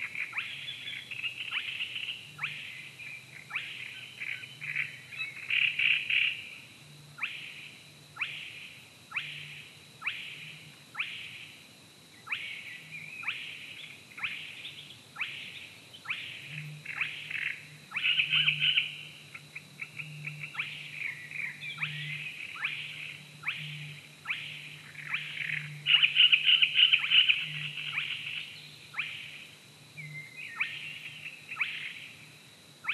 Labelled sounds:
Great Reed Warbler (Acrocephalus arundinaceus)
- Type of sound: song